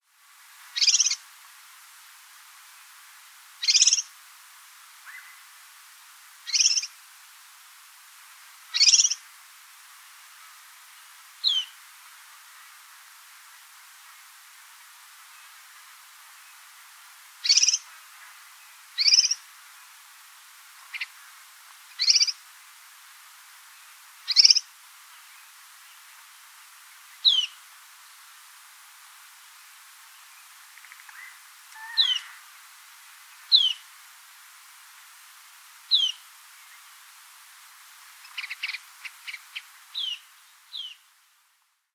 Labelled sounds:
Cape White-eye (Zosterops virens)
- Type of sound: alarm call, call, flight call
- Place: Southwell, near Kenton on Sea, Eastern Cape, South Africa
- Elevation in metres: 200
- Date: 2018-04-21 10:57
- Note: Perched in a bush then flying off